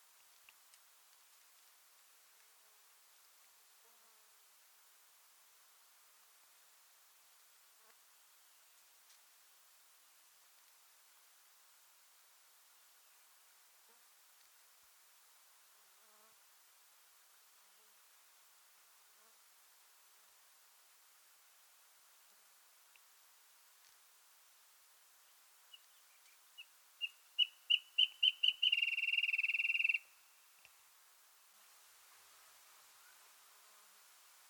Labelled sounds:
Wrentit (Chamaea fasciata)
- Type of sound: song